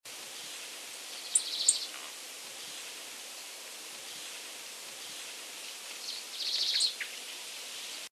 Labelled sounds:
Band-tailed Seedeater (Catamenia analis)
- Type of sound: song
- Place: La Siberia, Santa Cruz, Bolivia
- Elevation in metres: 3100
- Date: 2021-02-22 13:20
- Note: DCB 827-1e